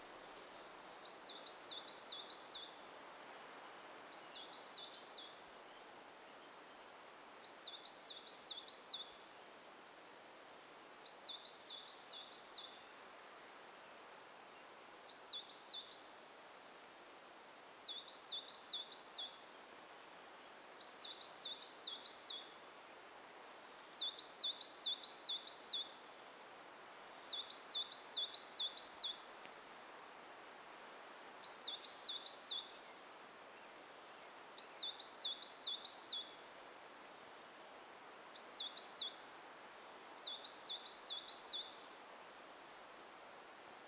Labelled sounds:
Coal Tit (Periparus ater)
- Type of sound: song
- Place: Arrondissement de Die (near Saint-Agnan-en-Vercors), Drôme, Auvergne-Rhône-Alpes, France
- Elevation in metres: 1400
- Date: 2024-03-16 09:00